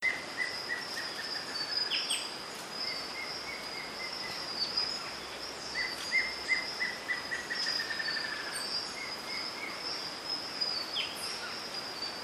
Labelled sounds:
Plain Antvireo (Dysithamnus mentalis)
- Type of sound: song
- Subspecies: mentalis
- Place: Balneário Camboriú, Balneário Camboriú, Santa Catarina, Brazil
- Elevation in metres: 70
- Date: 2014-08-20 15:30